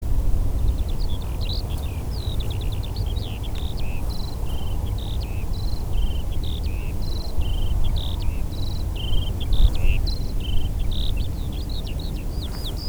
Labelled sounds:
Eurasian Skylark (Alauda arvensis)
- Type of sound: song
- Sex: male
- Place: Yasnoye, gorod Artem, Primorskiy kray, Russian Federation
- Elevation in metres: 20
- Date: 2015-04-21 07:30